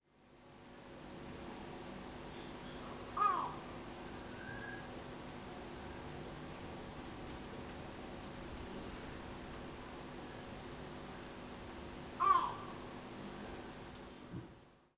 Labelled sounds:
Eurasian Bittern (Botaurus stellaris)
- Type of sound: nocturnal flight call
- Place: Middelfart, Denmark
- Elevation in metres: 10
- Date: 2020-04-11 22:36